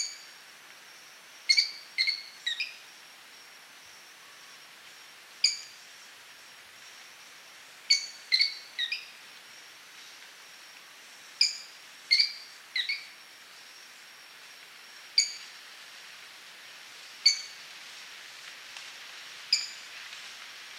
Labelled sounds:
White-bellied Tody-Tyrant (Hemitriccus griseipectus)